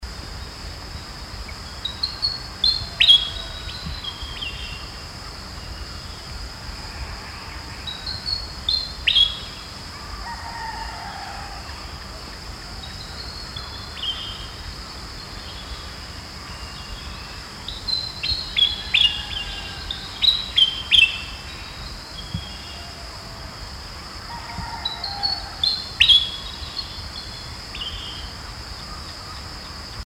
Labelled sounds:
Willie Wagtail (Rhipidura leucophrys)
- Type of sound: song
- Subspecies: melaleuca
- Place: 'Bluff Inn Motel', mile 17 from Port Moresby on Sogeri road, Papua New Guinea
- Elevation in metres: 50
- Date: 2006-12-23 05:30
- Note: Not seen. Ref.: NK (A 632-649)